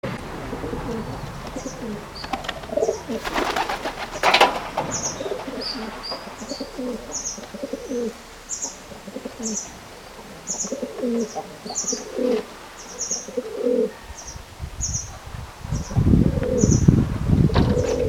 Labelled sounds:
Rock Dove (Columba livia)
- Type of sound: call, song
- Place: Kozlovskiy rayon, Chuvashia, Russian Federation
- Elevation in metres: 50
- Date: 2015-07-18 10:30